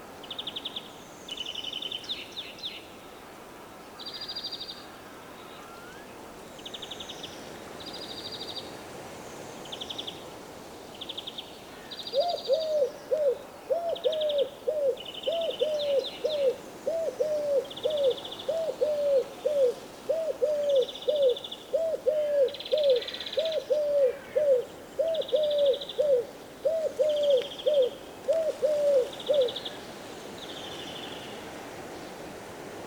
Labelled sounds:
Eurasian Collared Dove (Streptopelia decaocto)
- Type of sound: song